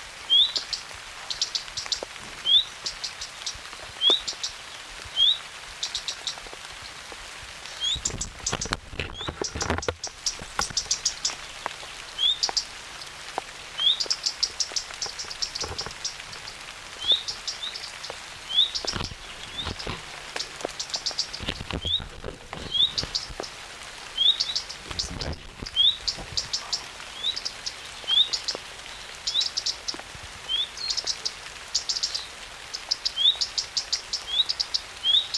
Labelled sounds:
Common Redstart (Phoenicurus phoenicurus)